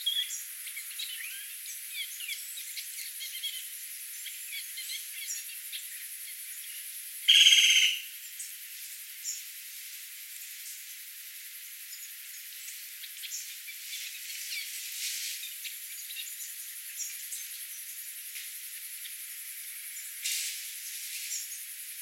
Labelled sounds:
Chestnut-breasted Chlorophonia (Chlorophonia pyrrhophrys)
- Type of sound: song